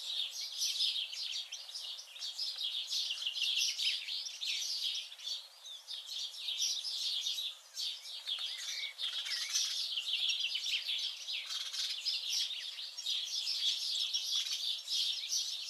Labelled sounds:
House Sparrow (Passer domesticus)